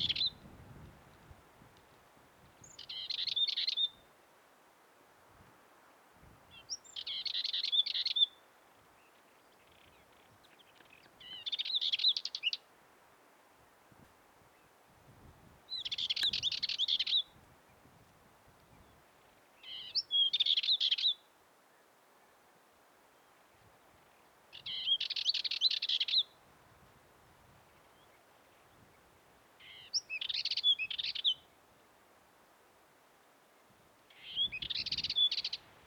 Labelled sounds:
Dartford Warbler (Curruca undata)
- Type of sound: song